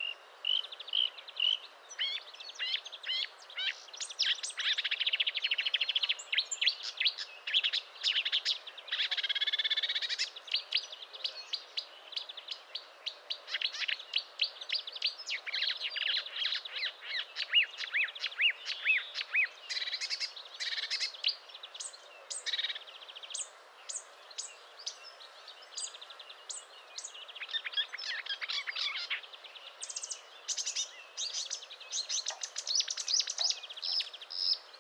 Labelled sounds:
Marsh Warbler (Acrocephalus palustris)
- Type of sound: song